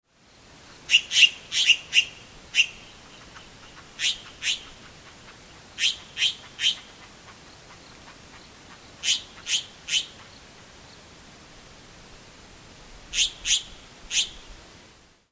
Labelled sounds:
Mexican Jay (Aphelocoma wollweberi)
- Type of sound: call
- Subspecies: couchii
- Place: Laguna Meadows trail, Chisos Mts, Brewster Co., TX, United States
- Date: 2010-07-14